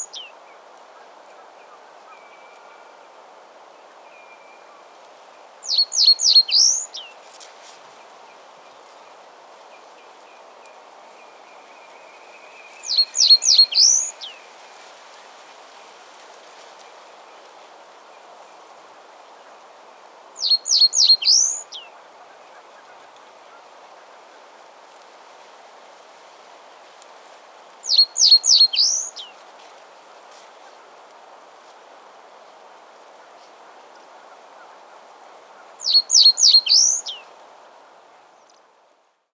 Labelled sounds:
Common Reed Bunting (Emberiza schoeniclus)